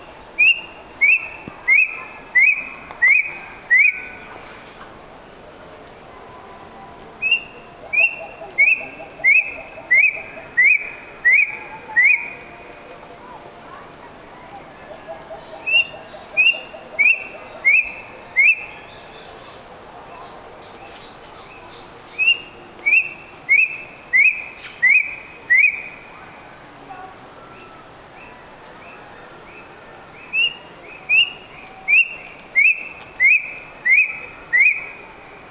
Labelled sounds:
Rusty-breasted Cuckoo (Cacomantis sepulcralis)
- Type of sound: song
- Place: Tabunan, Cebu, Philippines
- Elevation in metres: 500
- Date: 2014-03-20 14:55